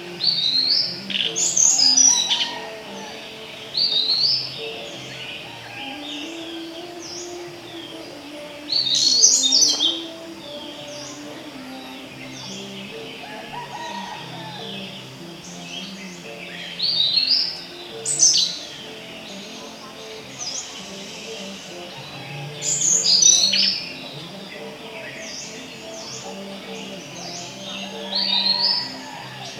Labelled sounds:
Grey-headed Canary-flycatcher (Culicicapa ceylonensis)
- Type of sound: song